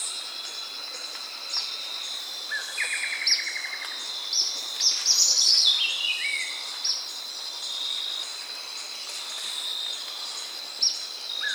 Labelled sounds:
Ornate Flycatcher (Myiotriccus ornatus)